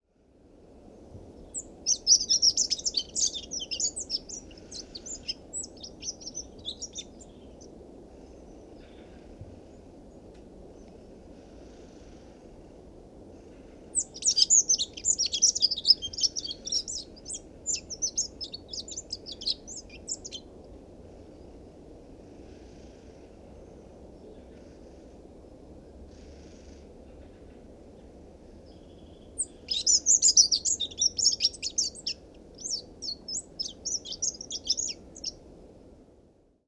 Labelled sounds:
Rock Bunting (Emberiza cia)
- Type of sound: song
- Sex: male
- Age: adult
- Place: Arrondissement de Gap (near Montgardin), Hautes-Alpes, Provence-Alpes-Côte d'Azur, France
- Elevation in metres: 1100
- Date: 2024-01-31 08:30